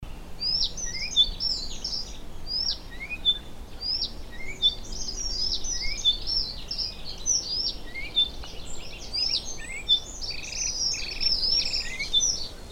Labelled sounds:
Blyth's Reed Warbler (Acrocephalus dumetorum)
- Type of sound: song
- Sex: male
- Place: Great Britain (near Barton-upon-Humber), North Lincolnshire, England, United Kingdom
- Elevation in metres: 0
- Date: 2020-06-08 08:30
- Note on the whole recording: Bird singing in hedge on edge of ditch with rank vegetation; feeding on insects in nettles and umbellifers and reed / grasses on edge of ditch